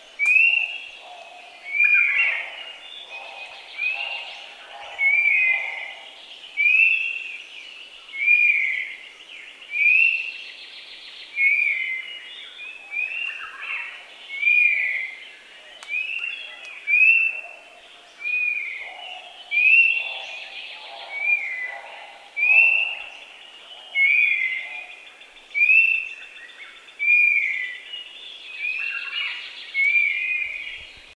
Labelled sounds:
White-chested Alethe (Chamaetylas fuelleborni)
- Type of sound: song